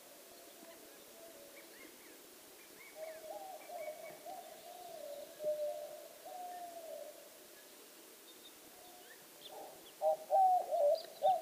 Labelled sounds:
White-winged Dove (Zenaida asiatica)